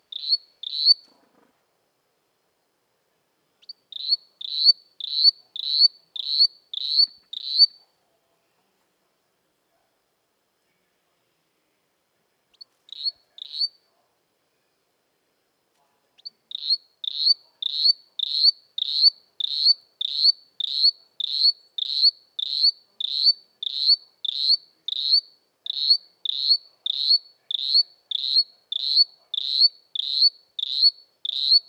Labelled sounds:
Dalat Bush Warbler (Locustella idonea)
- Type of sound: song
- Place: Ho Tuyen Lam, Da Lat, Vietnam
- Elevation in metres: 1400
- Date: 2024-01-04 17:00